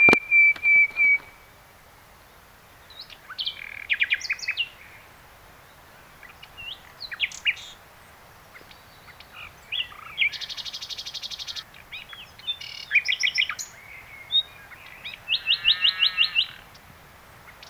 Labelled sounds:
Common Nightingale (Luscinia megarhynchos)
- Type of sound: dawn song, song
- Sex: male
- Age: adult
- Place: Le Crotoy, Somme, Picardy, France
- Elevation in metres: 10
- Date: 2021-04-22 20:38